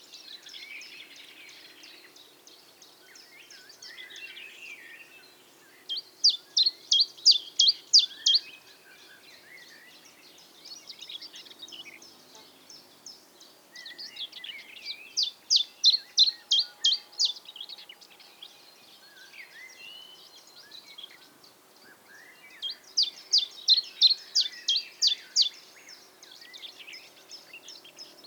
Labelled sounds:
Common Chiffchaff (Phylloscopus collybita)
- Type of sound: song